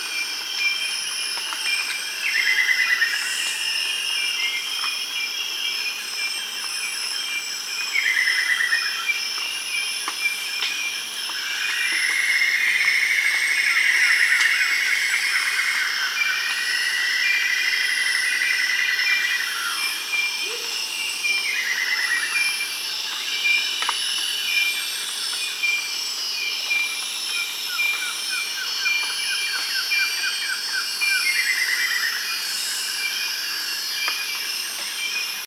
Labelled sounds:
Amazonian Barred Woodcreeper (Dendrocolaptes certhia)
- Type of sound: song